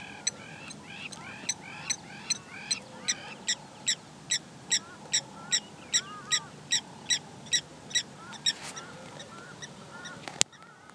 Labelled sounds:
Blacksmith Lapwing (Vanellus armatus)
- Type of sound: call